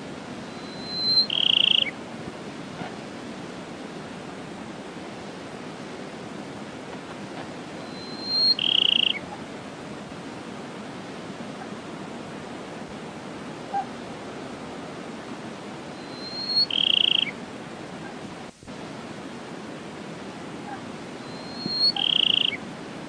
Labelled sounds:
African Rock Pipit (Anthus crenatus)
- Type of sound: song